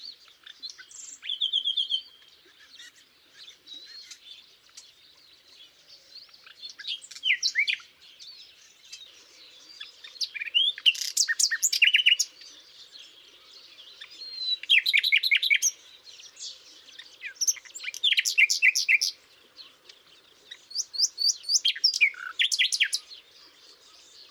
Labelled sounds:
Common Nightingale (Luscinia megarhynchos)
- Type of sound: song